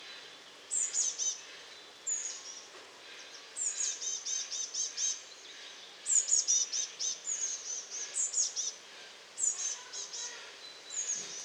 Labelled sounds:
Eurasian Blue Tit (Cyanistes caeruleus)
- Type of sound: begging call
- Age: juvenile
- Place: Le Chesnay, Yvelines, Île-de-France, France
- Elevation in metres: 130
- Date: 2020-06-01 07:00